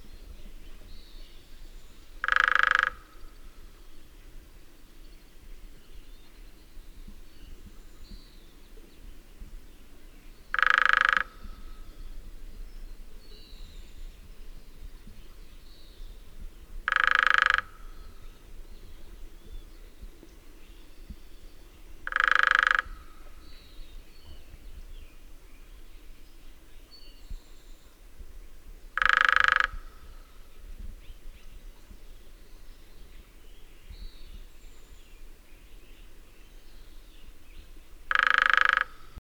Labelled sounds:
Arizona Woodpecker (Leuconotopicus arizonae)
- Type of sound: drumming